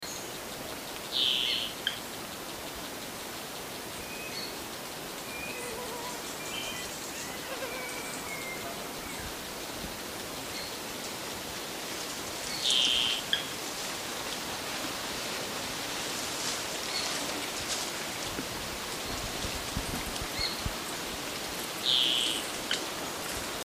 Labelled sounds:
White-crowned Manakin (Pseudopipra pipra)
- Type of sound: song
- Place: Aracruz, Espirito Santo, Brazil
- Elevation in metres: 60
- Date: 2013-02-01 15:30